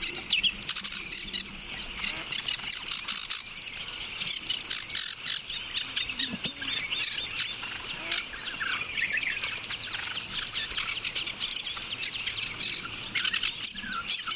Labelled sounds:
Sedge Warbler (Acrocephalus schoenobaenus)
- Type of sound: song